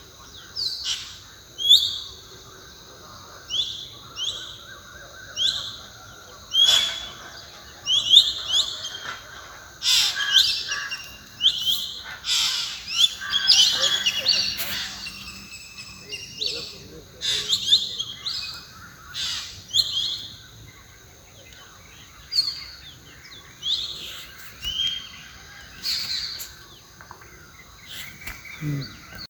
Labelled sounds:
Hair-crested Drongo (Dicrurus hottentottus)